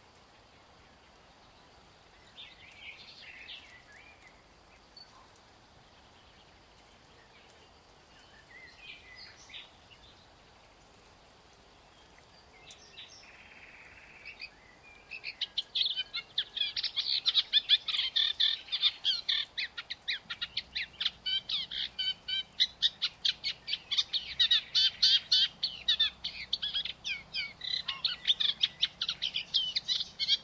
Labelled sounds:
Eurasian Reed Warbler (Acrocephalus scirpaceus)
- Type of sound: song